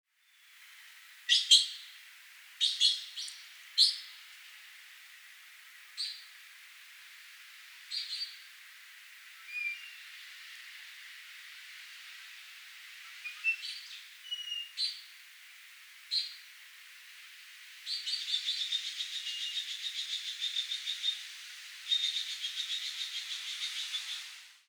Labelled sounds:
Red-billed Blue Magpie (Urocissa erythroryncha)
- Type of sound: call
- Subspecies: erythroryncha
- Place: Wu Wei Temple, Dali, Yunnan, China
- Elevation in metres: 2300
- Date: 2021-07-18 09:00